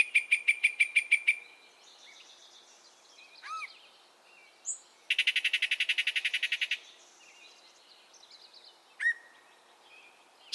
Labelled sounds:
Yellow-breasted Chat (Icteria virens)
- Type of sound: song